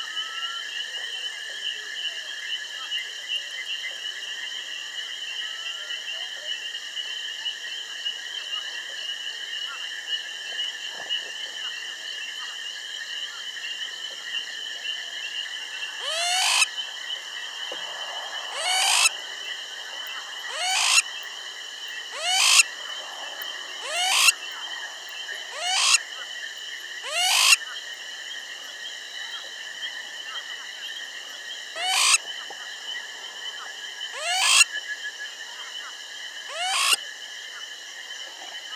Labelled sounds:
Crowned Lapwing (Vanellus coronatus)
- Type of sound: call